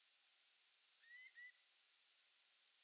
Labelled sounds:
Eurasian Curlew (Numenius arquata)
- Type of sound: nocturnal flight call
- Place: Hov, Uppsala, Uppsala län, Sweden
- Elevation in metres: 30
- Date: 2020-08-18 02:07